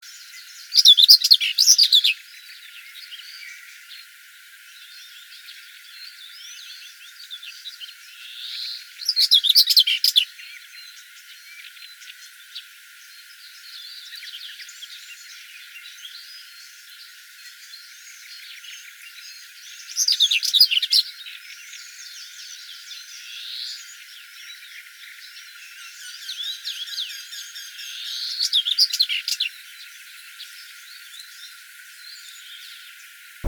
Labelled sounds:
Common Whitethroat (Curruca communis)
- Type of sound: song
- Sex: male
- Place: Cheboksary, gorod Cheboksary, Республика Чувашская - Чувашия, Russian Federation
- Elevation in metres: 190
- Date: 2014-05-22 11:00